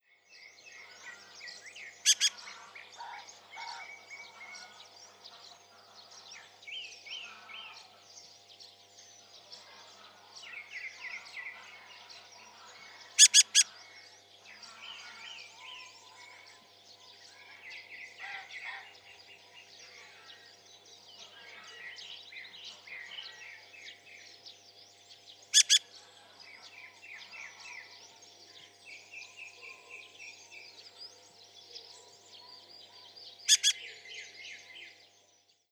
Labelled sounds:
Dusky Thrush (Turdus eunomus)
- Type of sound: call
- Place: Muraviovka Park, Russian Federation
- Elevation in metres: 120
- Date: 2016-05-11 05:07